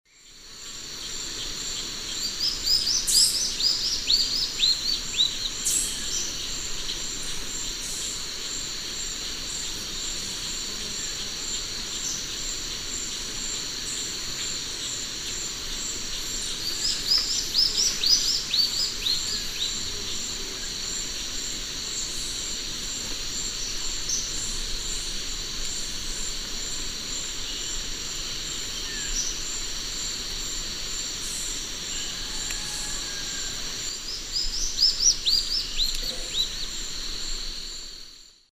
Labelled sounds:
Spot-backed Antbird (Hylophylax naevius)
- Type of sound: song
- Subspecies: theresae
- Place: Napo: Río Hollín 17 road km NE Archidona, Ecuador
- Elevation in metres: 750